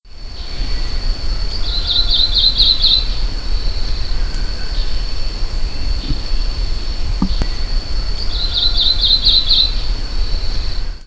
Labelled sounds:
Rufous-crowned Greenlet (Hylophilus poicilotis)
- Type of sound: song
- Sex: male
- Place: Intervales State Park, Guapiara, São Paulo State, Brazil
- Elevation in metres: 850
- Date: 2001-12-20 10:00
- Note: bird singing in the Atlantic rainforest